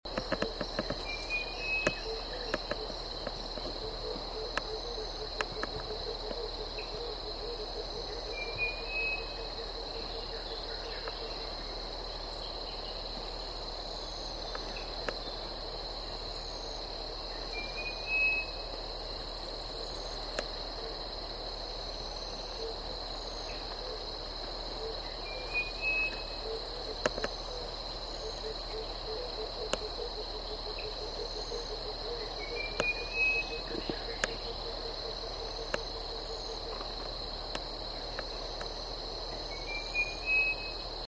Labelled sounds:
Scaly-breasted Illadopsis (Illadopsis albipectus)
- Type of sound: call
- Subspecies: barakae
- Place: Nkuringo, Bwindi Impenetrable Forest, Kigezi District, Uganda
- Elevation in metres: 1800
- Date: 2014-06-05 08:00